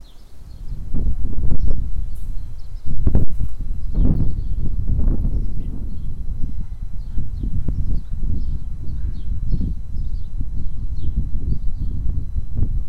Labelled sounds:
House Sparrow (Passer domesticus)
- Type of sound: call
- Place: Great Britain (near Poole), Dorset, England, United Kingdom
- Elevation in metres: 50
- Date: 2020-07-06 12:00